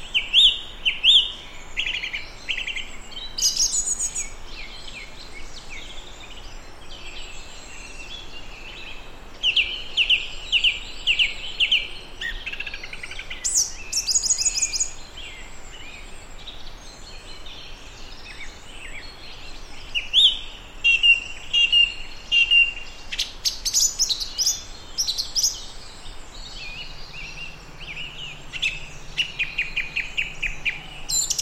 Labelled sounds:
Song Thrush (Turdus philomelos)
- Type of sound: song